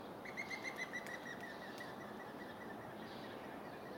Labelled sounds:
European Green Woodpecker (Picus viridis)
- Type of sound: song
- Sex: male
- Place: Reims, Marne, Grand Est, France
- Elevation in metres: 100
- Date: 2020-05-08 07:30